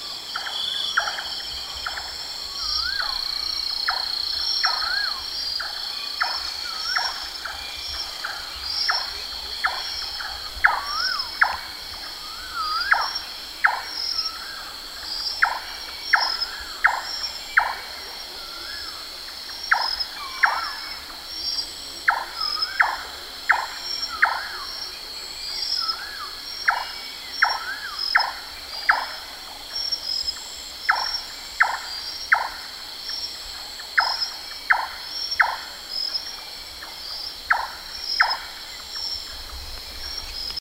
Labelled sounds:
Large-tailed Nightjar (Caprimulgus macrurus)
- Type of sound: song